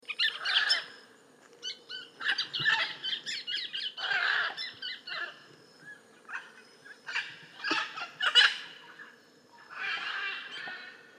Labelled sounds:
Blue-and-yellow Macaw (Ara ararauna)
- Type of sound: call
- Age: adult
- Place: RN Chuchini, Beni Department, Bolivia
- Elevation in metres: 150
- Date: 2021-11-08 08:04
- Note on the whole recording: pair in flight; interval shortened at 0:15, again a pair in flight; shortened at 0:23; pair in flight after 0:42